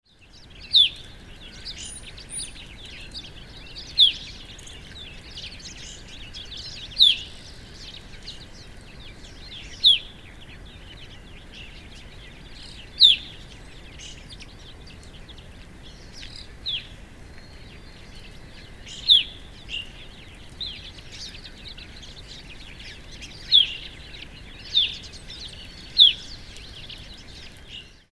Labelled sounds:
Evening Grosbeak (Hesperiphona vespertina)
- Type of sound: call
- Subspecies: brooksi
- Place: Cle Elum, WA, United States
- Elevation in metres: 434
- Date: 2009-05-02 7:45